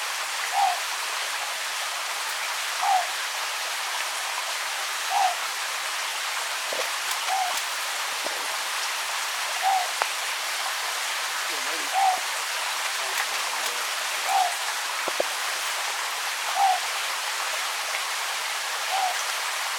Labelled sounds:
Long-whiskered Owlet (Xenoglaux loweryi)
- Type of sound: song